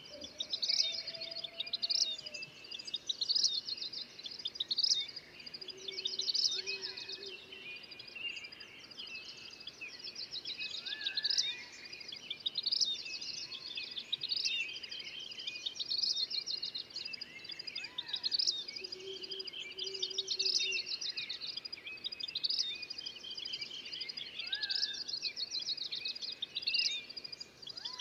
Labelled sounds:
Vermilion Flycatcher (Pyrocephalus obscurus)
- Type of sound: dawn song